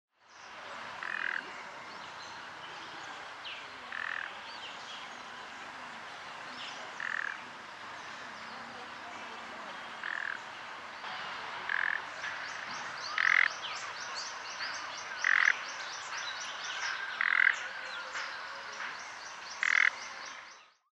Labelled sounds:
Common Nightingale (Luscinia megarhynchos)
- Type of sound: call
- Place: Lake Awassa, Ethiopia
- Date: 2015-12-17 10:00